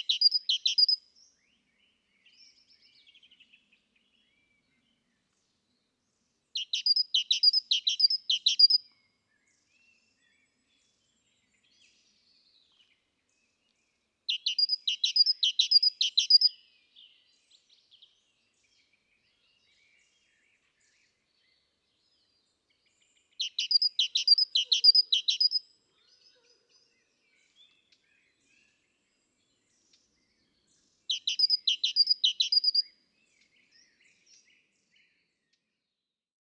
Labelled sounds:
Great Tit (Parus major)
- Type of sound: song